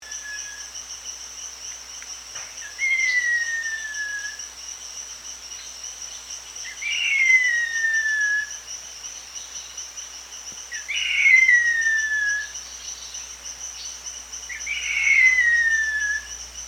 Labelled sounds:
Cinnamon Attila (Attila cinnamomeus)
- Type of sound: call
- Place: Cristalino Jungle Lodge, Alta Floresta, Mato Grosso, Brazil
- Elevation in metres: 260
- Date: 2018-11-04 15:30